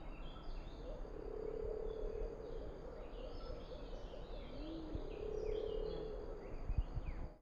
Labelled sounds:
Black Cuckoo-Dove (Turacoena modesta)
- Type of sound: cooing
- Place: Wetar Island, Indonesia
- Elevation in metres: 190
- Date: 2013-12-01 09:49